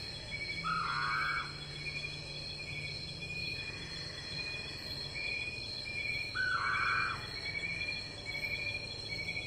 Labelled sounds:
Palawan Frogmouth (Batrachostomus chaseni)
- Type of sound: call
- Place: Palawan, forest near Sabang, Philippines
- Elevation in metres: 30
- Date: 2016-04-02 20:47